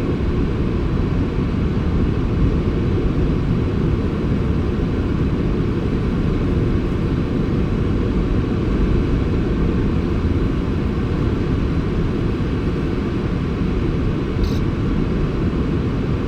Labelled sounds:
Sand Martin (Riparia riparia)